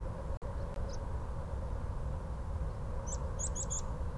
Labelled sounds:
Meadow Pipit (Anthus pratensis)
- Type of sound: flight call
- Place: Müggelspree-Löcknitzer Wald- und Seengebiet (near Spreenhagen), Brandenburg, Germany
- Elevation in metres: 40
- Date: 2014-11-02 07:15